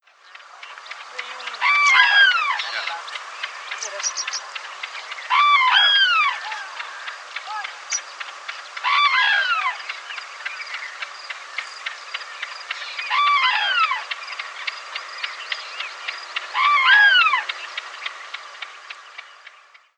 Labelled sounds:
Sarus Crane (Antigone antigone)
- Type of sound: song
- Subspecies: antigone
- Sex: female, male
- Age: adult
- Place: Sankod, Ahmedabad, Gujarat, India
- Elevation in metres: 20
- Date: 2020-02-16 09:00